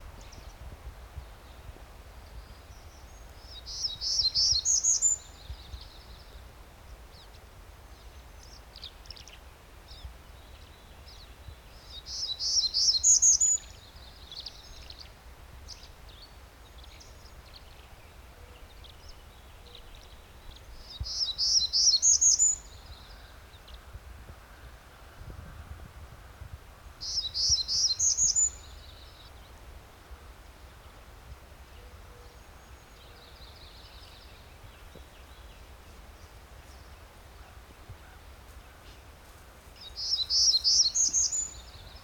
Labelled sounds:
Townsend's Warbler (Setophaga townsendi)
- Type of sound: song
- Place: Lolo Creek Campground, MT, United States
- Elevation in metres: 1100
- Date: 2013-05-20 11:30
- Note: Originally singing very high in canopy, playback used to bring down to good recording distance. Singing about 30 feet up in branches of Engelmann Spruce close to riparian vegetation. One short mic noise near the end still in recording